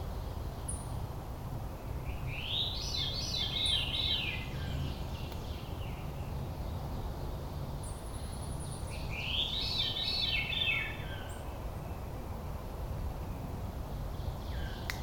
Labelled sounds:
Veery (Catharus fuscescens)